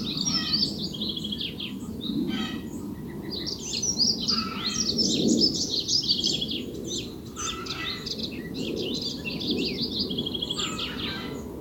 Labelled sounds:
Icterine Warbler (Hippolais icterina)
- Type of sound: song